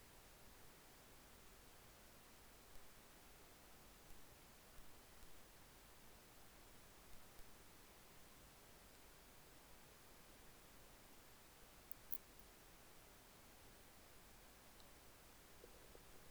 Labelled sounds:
Poecilimon martinae
- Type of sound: calling song